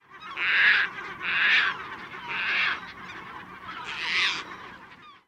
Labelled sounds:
Caspian Tern (Hydroprogne caspia)
- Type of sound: call
- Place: Uusikaupunki, Southwest Finland, Finland
- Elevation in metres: 10
- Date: 2011-06-17 07:00